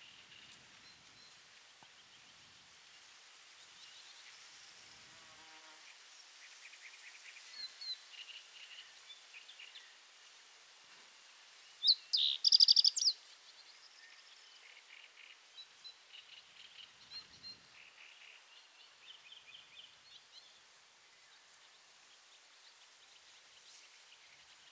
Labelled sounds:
Common Reed Bunting (Emberiza schoeniclus)
- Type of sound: song